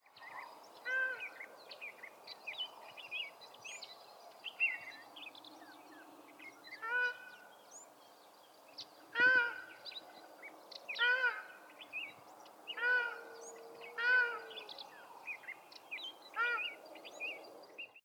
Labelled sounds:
South African Shelduck (Tadorna cana)
- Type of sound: flight call
- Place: City of Matlosana (near Hartbeesfontein), Southern DC, North West, South Africa
- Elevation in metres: 1500
- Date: 2022-04-06 07:30